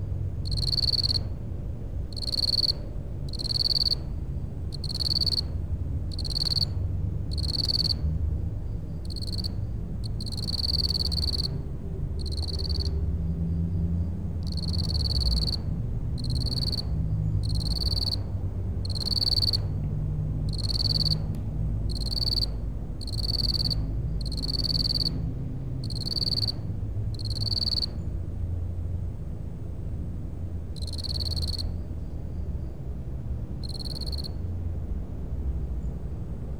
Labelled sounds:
Loxoblemmus parabolicus
- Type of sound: calling song
- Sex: male
- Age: adult
- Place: West Sumatra, Maninjau, Indonesia
- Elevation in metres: 500
- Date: 1995-03-19 21:30
- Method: studio recording
- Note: Filename: 0796_3lo.wav; light: dawn; tape no.: SO2/95; filter: cut below 500 Hz; in Strumpf; Bel.; ab 195 rel. lange Sequenzen